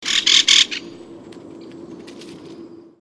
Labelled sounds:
Great Spotted Woodpecker (Dendrocopos major)
- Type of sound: call
- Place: Viernheimer Heide, Germany
- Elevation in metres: 98
- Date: 2010-08-22 07:55